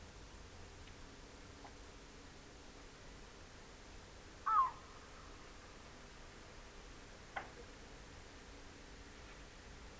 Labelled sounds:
Eurasian Bittern (Botaurus stellaris)
- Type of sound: nocturnal flight call
- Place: Minnertsga, Waadhoeke, Friesland, Netherlands
- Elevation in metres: 0
- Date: 2022-06-30 03:30